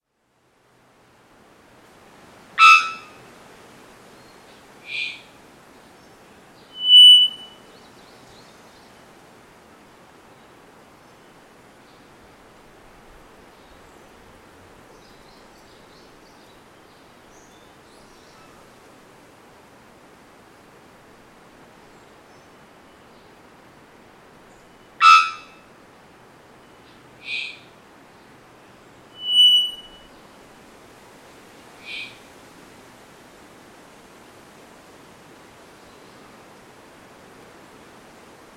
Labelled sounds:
Three-wattled Bellbird (Procnias tricarunculatus)
- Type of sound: song
- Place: Children's Eternal Rain Forest Bajo del Tigre, Costa Rica
- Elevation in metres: 1400
- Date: 2015-07-22 12:00
- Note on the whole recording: Singing from perch close by with another more distantly. Some wind interference. 4 or 5 birds singing along just 1-2km of trails at this site